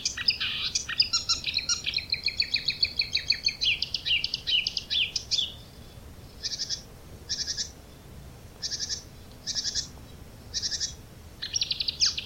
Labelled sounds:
Marsh Warbler (Acrocephalus palustris)
- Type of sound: song